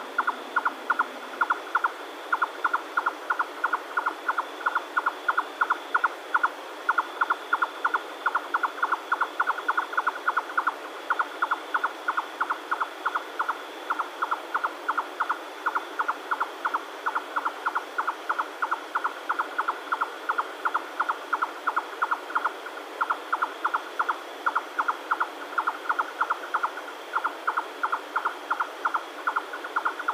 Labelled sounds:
Red-necked Nightjar (Caprimulgus ruficollis)
- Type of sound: song